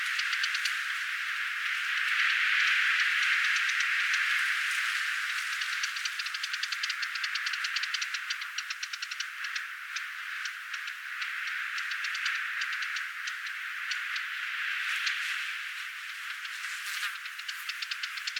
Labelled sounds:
Sardinian Warbler (Curruca melanocephala)
- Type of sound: alarm call